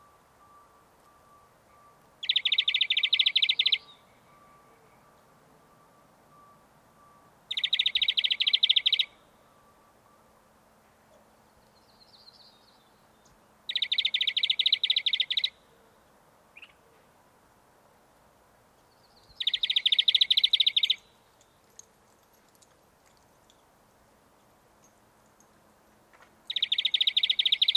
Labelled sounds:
Juniper Titmouse (Baeolophus ridgwayi)
- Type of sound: song